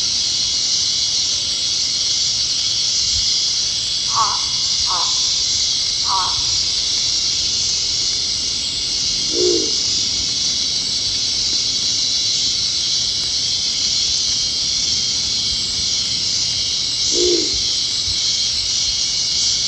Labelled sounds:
Crested Owl (Lophostrix cristata)
- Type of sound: song